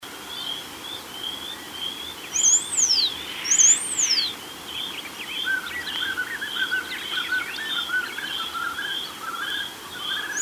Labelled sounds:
Blue Finch (Porphyrospiza caerulescens)
- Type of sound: song
- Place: Parque Nacional da Serra do Cipó, Minas Gerais State, Brazil
- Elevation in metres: 800
- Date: 1999-12-16 07:25